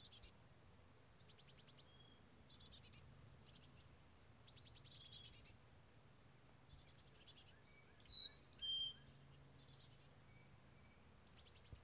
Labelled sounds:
Carolina Chickadee (Poecile carolinensis)